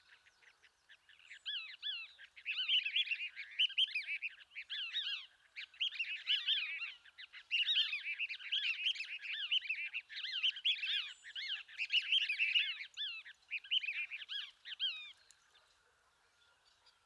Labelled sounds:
Cassin's Kingbird (Tyrannus vociferans)
- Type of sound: song